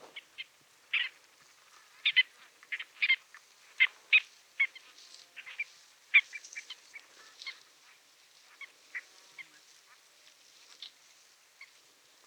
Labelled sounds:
Ruff (Calidris pugnax)
- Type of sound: flight call
- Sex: female, male
- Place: Tsagaan Burgaasanii Hüryee, Zereg, Khovd, Mongolia
- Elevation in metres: 1100
- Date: 2022-09-02 17:30